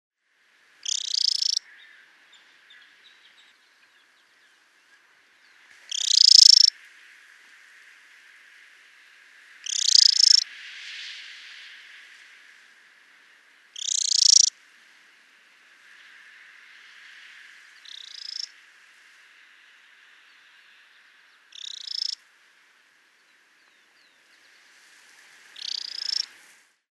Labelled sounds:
Austral Canastero (Asthenes anthoides)
- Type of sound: song
- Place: Torres del Paine, XII Región, Chile
- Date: 2018-12-13 16:00